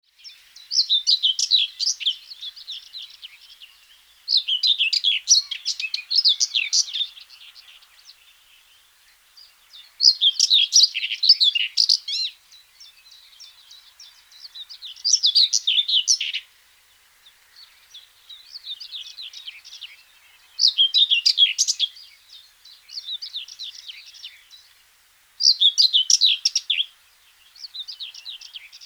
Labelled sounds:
Common Whitethroat (Curruca communis)
- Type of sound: song
- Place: De Blankaart, Diksmuide, West-Vlaanderen, Belgium
- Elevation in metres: 0
- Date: 2019-04-29